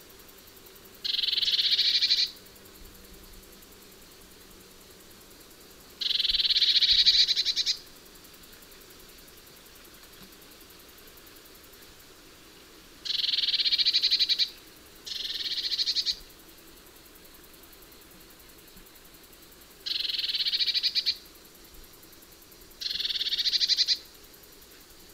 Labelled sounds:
Eurasian Blue Tit (Cyanistes caeruleus)
- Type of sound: call